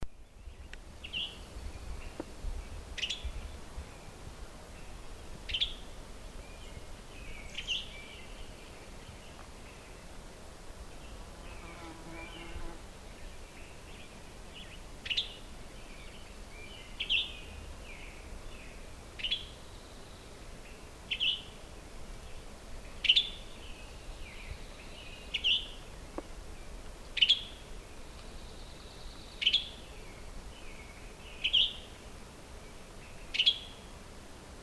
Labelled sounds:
Western Tanager (Piranga ludoviciana)
- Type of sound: call
- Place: Bowman Lake GNP, Flathead County, Montana, United States
- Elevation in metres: 1200
- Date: 2016-06-17 17:29